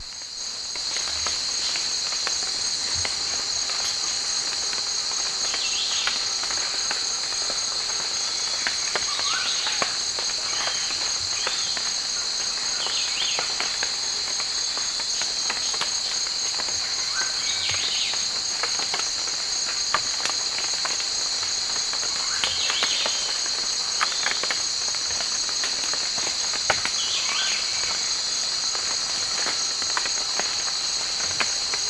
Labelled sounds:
Scaly-breasted Woodpecker (Celeus grammicus)
- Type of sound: song
- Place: Amazonas, Leticia, Reserva Biológica El Zafire, Colombia
- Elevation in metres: 150
- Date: 2007-12-02 6:30